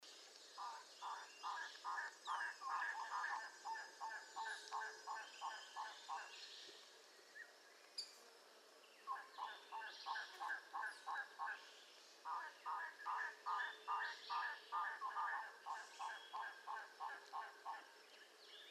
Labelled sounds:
Elegant Trogon (Trogon elegans)
- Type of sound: song
- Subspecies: canescens
- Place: Arroyo La Aduana, Álamos, Sonora, Mexico
- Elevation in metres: 500
- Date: 2018-07-23 09:25
- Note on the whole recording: several very energized birds, with a flight song after 1:32 (and missed an earlier one) (not very different), a little above the canopy; also much chasing (but silent) after the recording